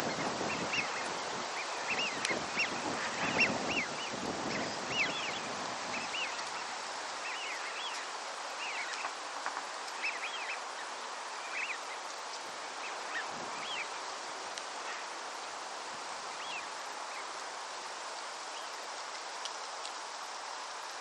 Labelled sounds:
Eurasian Wigeon (Mareca penelope)
- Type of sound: flight call, nocturnal flight call
- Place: Arrondissement de Vannes (near Sérent), Morbihan, Brittany, France
- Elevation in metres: 60
- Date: 2024-03-15 20:00